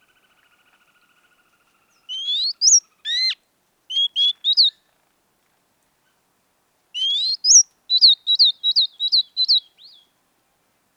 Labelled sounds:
Masked Gnatcatcher (Polioptila dumicola)
- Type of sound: song